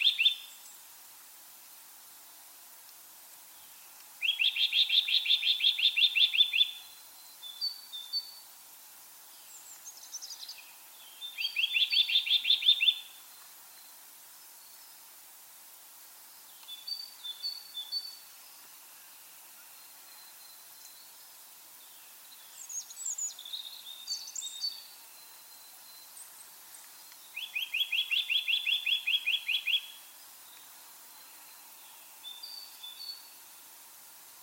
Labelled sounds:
Eurasian Nuthatch (Sitta europaea)
- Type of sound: call